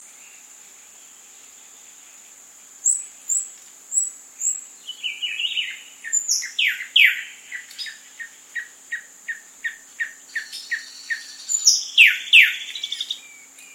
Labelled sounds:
Buff-breasted Wren (Cantorchilus leucotis)
- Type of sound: call
- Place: Matoury, La Levée, French Guiana
- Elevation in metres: 10
- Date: 2018-09-18 09:00